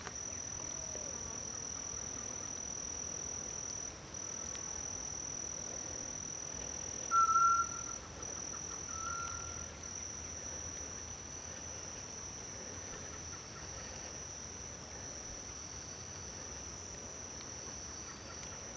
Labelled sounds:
Thicket Tinamou (Crypturellus cinnamomeus)
- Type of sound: song
- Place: Santa Tecla, Quetzaltepeque, La Libertad, El Salvador
- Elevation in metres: 1100
- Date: 2016-03-17 17:30